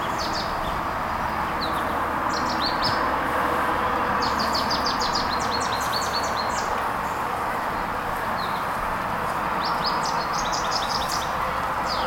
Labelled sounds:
American Goldfinch (Spinus tristis)